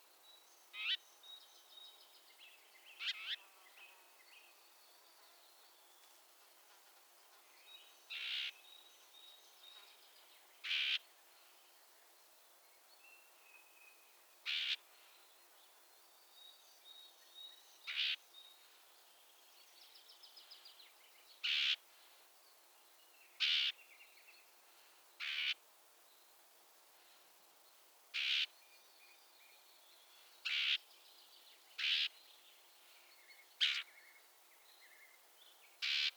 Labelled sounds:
Common Whitethroat (Curruca communis)
- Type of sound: call
- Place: Södra lunden, Ottenby, Sweden
- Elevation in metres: 0
- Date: 1979-06-02 07:35
- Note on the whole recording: Calls from a bird in a bush at the edge of the forest. This is the same individual as in XC211956